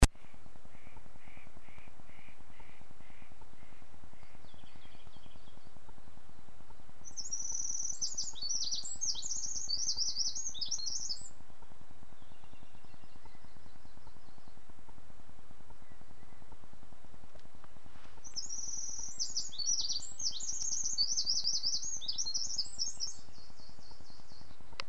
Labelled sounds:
Eurasian Wren (Troglodytes troglodytes)
- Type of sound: song
- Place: China Bei Jing, China
- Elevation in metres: 1600
- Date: 2009-06-22 07:00